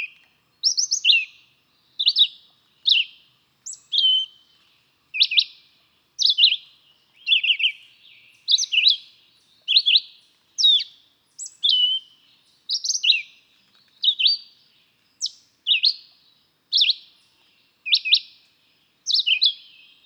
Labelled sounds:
Red-eyed Vireo (Vireo olivaceus)
- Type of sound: song